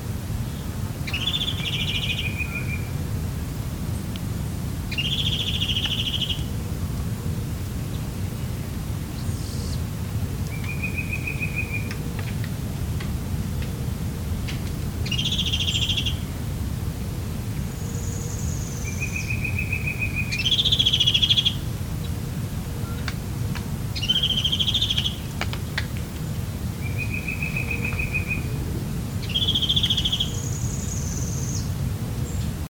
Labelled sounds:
Trilling Gnatwren (Ramphocaenus melanurus)
- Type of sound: song